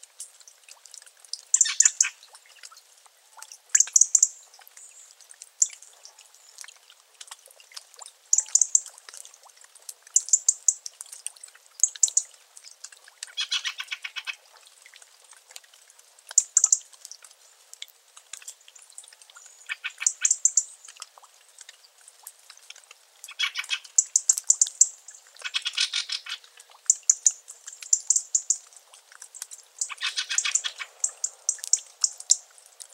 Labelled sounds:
Fieldfare (Turdus pilaris)
- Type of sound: call